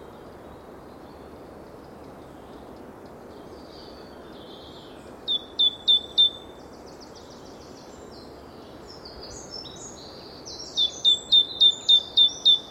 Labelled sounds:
Great Tit (Parus major)
- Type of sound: song